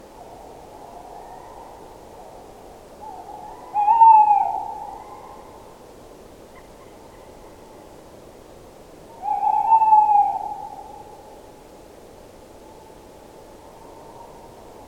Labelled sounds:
Tawny Owl (Strix aluco)
- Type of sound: alarm call, call, song
- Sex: female, male
- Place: Trögden, Uppsala län, Sweden
- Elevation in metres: 10
- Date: 2020-04-04 00:00
- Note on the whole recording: Wild turf war involving at least three males. A female also heard